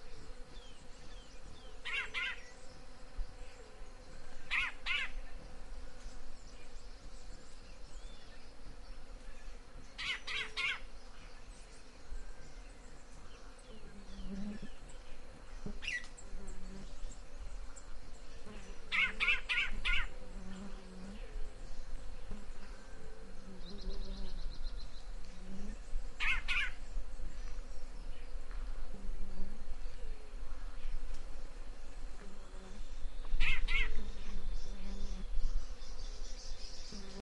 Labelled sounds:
White-edged Oriole (Icterus graceannae)
- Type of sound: call